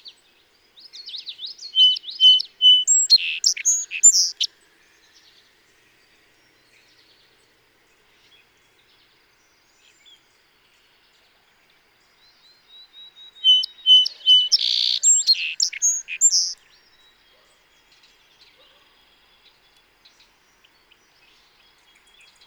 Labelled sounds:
Song Sparrow (Melospiza melodia)
- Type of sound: song